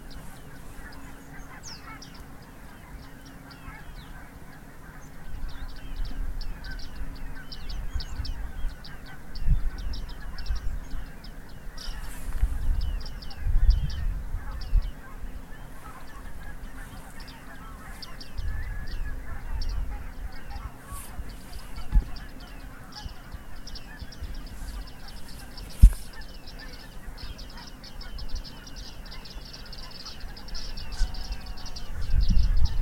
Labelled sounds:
Bearded Reedling (Panurus biarmicus)
- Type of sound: call
- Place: Nordfriesland (near Højer), Schleswig-Holstein, Denmark
- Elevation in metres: 0
- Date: 2018-11-03 09:00